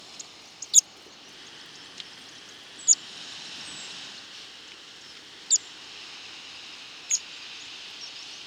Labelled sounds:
Buff-bellied Pipit (Anthus rubescens)
- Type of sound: flight call
- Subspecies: rubescens
- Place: Arrondissement de Quimper (near Île-de-Sein), Finistère, Bretagne, France
- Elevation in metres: 10
- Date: 2023-10-04 09:30